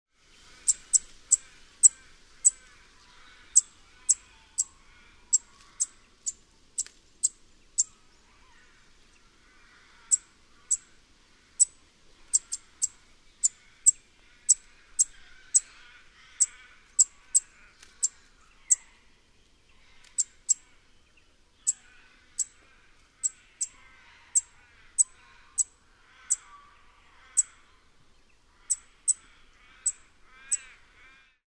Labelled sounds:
Striated Thornbill (Acanthiza lineata)
- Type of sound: call
- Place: Tooborac State Forest, Victoria, Australia
- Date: 2023-10-15 10:00